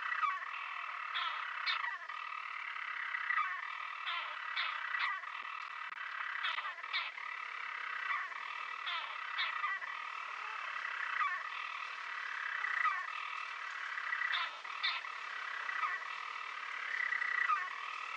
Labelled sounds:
European Storm Petrel (Hydrobates pelagicus)